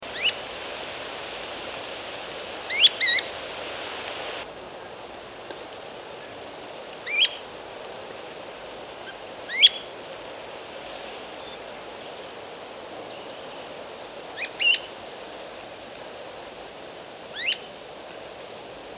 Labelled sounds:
Green-backed Honeybird (Prodotiscus zambesiae)
- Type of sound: call
- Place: Gosho Park, Marondera, Zimbabwe
- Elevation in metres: 1700
- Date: 2018-05-30 11:00
- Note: The bird was perched in a small brachystegia tree about 3m above the ground while calling